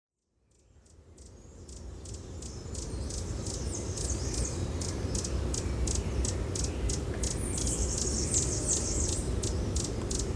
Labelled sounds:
Sapphire-spangled Emerald (Chionomesa lactea)
- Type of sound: call
- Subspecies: lactea
- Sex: male
- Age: adult
- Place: Zoológico Municipal de Guarulhos, Guarulhos, São Paulo, Brazil
- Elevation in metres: 750
- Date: 2020-09-23 06:02
- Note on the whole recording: A bird perched and calling on canopy of exotic tree (Bauhinia sp.) after foraging on her flowers. Recorded with cell phone and homemade parabolic